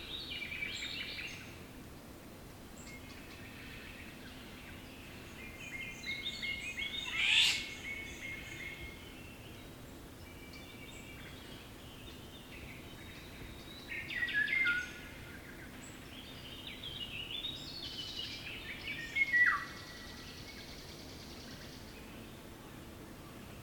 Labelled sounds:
Eurasian Golden Oriole (Oriolus oriolus)